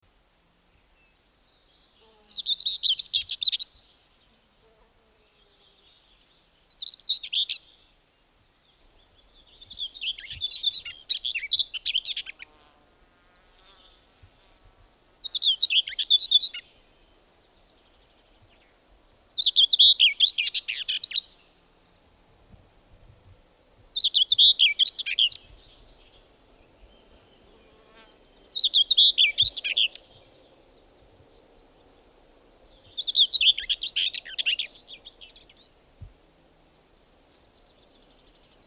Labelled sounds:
Common Whitethroat (Curruca communis)
- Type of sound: song
- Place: Cévennes National Park (near Vebron), Lozère, Languedoc-Roussillon, France
- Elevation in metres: 1100
- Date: 1992-07-14 10:00